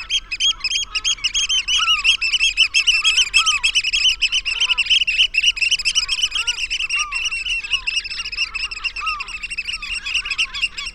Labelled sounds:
Eurasian Oystercatcher (Haematopus ostralegus)